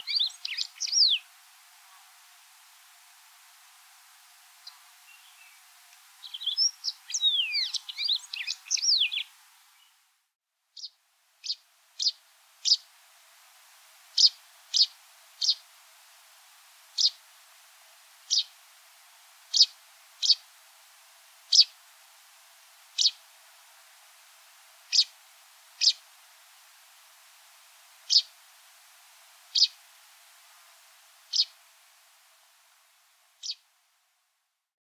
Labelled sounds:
Violet-eared Waxbill (Granatina granatina)
- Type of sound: call
- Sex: female
- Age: adult
- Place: JB Marks Local Municipality (near Buffelsvallei), Southern DC, North West, South Africa
- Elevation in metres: 1400
- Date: 2021-05-13 14:30
- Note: Female singing at first. Then later same bird makes contact/warning calls. In scattered brush